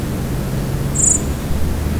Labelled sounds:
Common Blackbird (Turdus merula)
- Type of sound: flight call
- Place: Amersfoort, Amersfoort, Utrecht, Netherlands
- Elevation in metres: 10
- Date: 2018-10-15 04:15